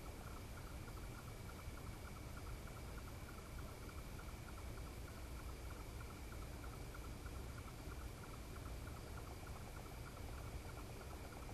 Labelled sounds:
Red-necked Nightjar (Caprimulgus ruficollis)